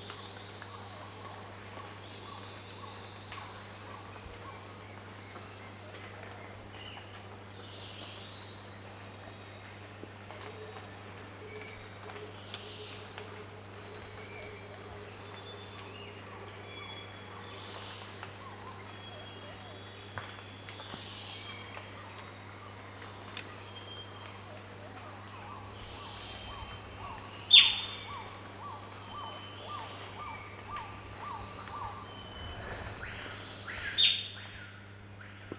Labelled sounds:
Rufous-capped Antthrush (Formicarius colma)
- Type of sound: call